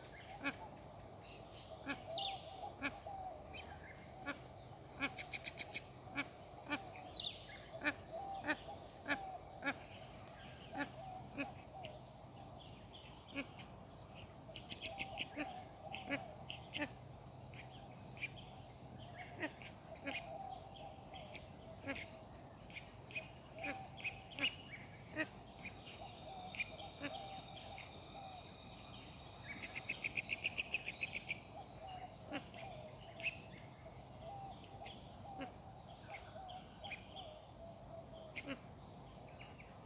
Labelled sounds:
Raja Shelduck (Radjah radjah)